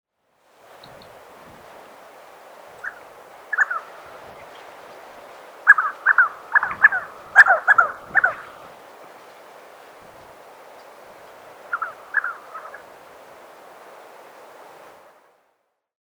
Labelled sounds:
Spotted Sandgrouse (Pterocles senegallus)
- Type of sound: call
- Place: Gleb Jdiane, Western Sahara, Morocco
- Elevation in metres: 65
- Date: 2014-03-04 11:00
- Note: At drinking pool, recorded when flying off